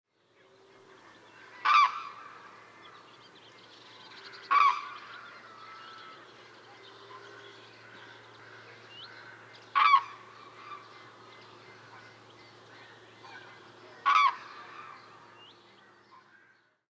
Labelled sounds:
Common Crane (Grus grus)
- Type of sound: call
- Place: Hornborgasjön, Västra Götaland, Sweden
- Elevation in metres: 120
- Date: 2013-07-23 06:24